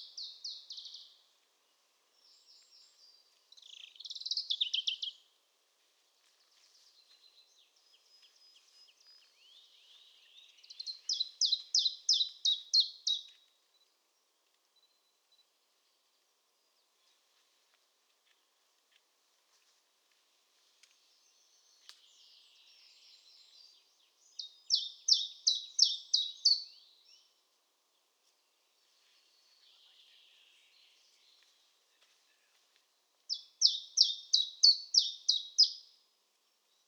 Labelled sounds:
Iberian Chiffchaff (Phylloscopus ibericus)
- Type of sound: song